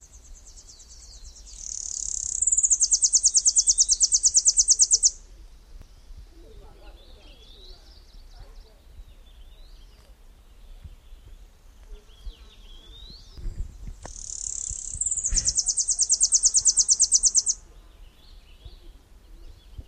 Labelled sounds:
Sichuan Leaf Warbler (Phylloscopus forresti)
- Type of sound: song
- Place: Wawu Shan (summit), Sichuan, China
- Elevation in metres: 2800
- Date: 2011-06-06